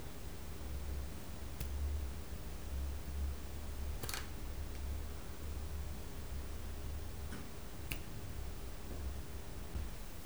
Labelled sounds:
Transionian Bright Bush-cricket (Poecilimon laevissimus)
- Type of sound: calling song, female song
- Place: Lakonia, Mistras, Greece
- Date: 1983-05-03